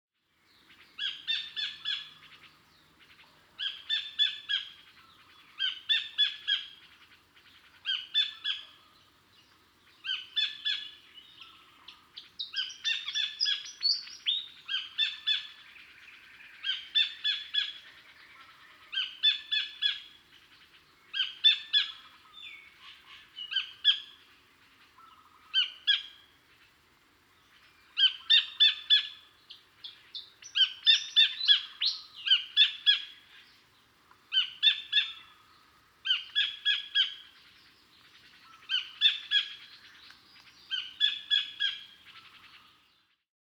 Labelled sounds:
Collared Kingfisher (Todiramphus chloris)
- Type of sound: song
- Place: Kuala Selangor, Selangor, Malaysia
- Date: 2014-06-08 10:30